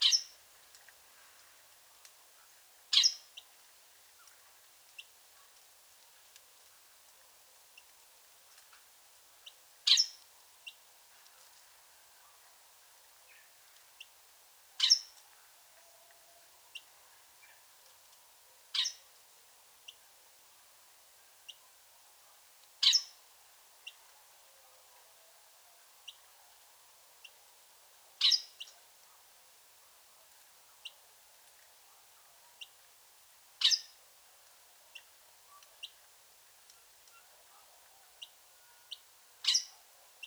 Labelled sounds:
White-throated Towhee (Melozone albicollis)
- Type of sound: call